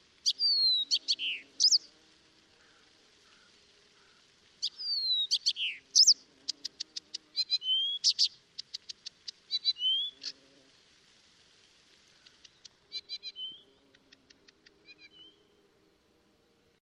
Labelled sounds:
Blyth's Reed Warbler (Acrocephalus dumetorum)
- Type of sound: song